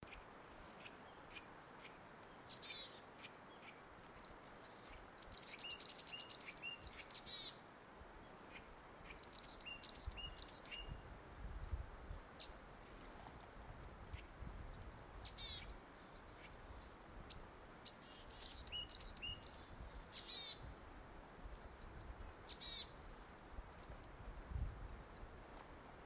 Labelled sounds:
Willow Tit (Poecile montanus)
- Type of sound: call
- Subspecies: restrictus
- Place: Karuizawa-machi, Nagano-ken, Japan
- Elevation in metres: 900
- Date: 2015-01-18 13:00